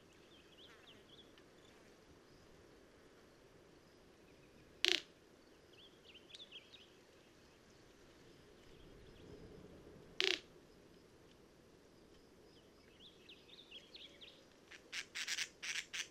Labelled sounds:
Greater Roadrunner (Geococcyx californianus)
- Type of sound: bill rattle